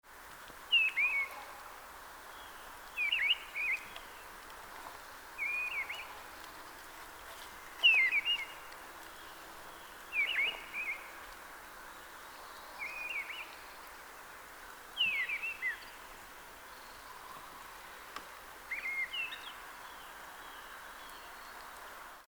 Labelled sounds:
Mistle Thrush (Turdus viscivorus)
- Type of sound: song
- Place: Zawadowskie Islands Vistula River Warsaw, Poland
- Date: 2010-03-14 11:00